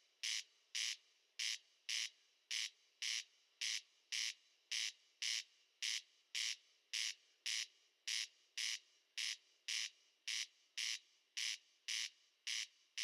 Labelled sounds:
Corn Crake (Crex crex)
- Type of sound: song